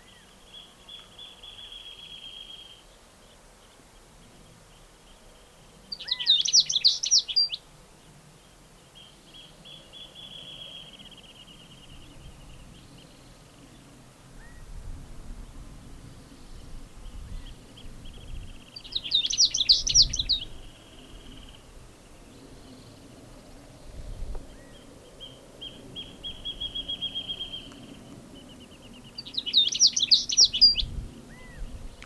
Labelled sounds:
Bell's Sparrow (Artemisiospiza belli)
- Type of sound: song